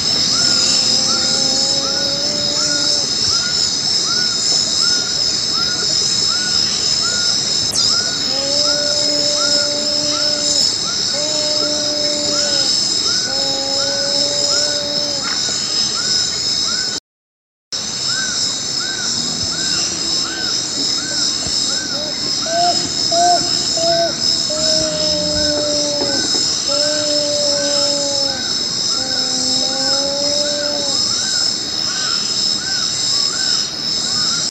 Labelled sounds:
Rufescent Tiger Heron (Tigrisoma lineatum)
- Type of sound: song